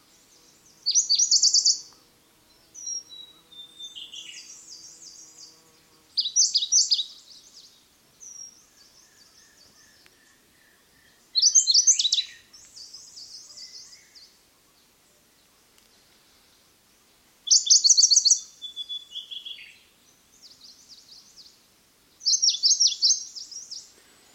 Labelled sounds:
Green-crowned Warbler (Phylloscopus burkii)
- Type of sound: song